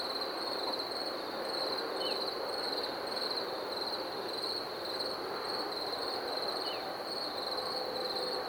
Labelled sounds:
Little Ringed Plover (Charadrius dubius)
- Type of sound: nocturnal flight call
- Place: Saint-Rambert-d'Albon, Drôme, Auvergne-Rhône-Alpes, France
- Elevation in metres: 160
- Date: 2020-05-03 23:05